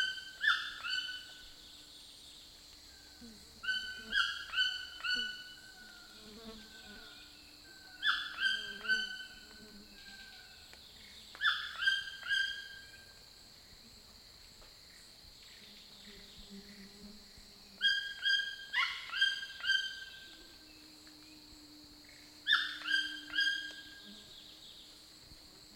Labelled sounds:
White-throated Toucan (Ramphastos tucanus)